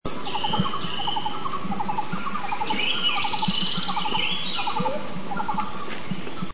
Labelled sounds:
Green-eared Barbet (Psilopogon faiostrictus)
- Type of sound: song
- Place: Khao Yai National Park, Nakhon Ratchasima, Thailand